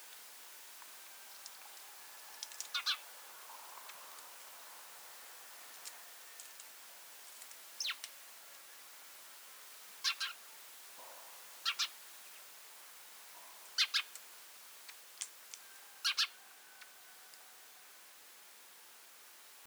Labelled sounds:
House Sparrow (Passer domesticus)
- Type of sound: call